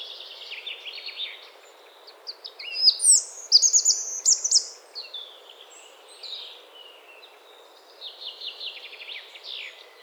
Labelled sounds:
European Robin (Erithacus rubecula)
- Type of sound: song